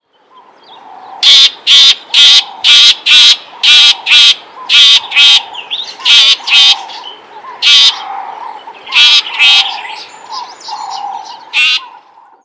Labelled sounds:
Southern Fiscal (Lanius collaris)
- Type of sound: call
- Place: Heidelberg (near Still Bay), South Cape DC, Western Cape, South Africa
- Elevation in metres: 10
- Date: 2019-03-20 06:30
- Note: Calling from tree in suburbia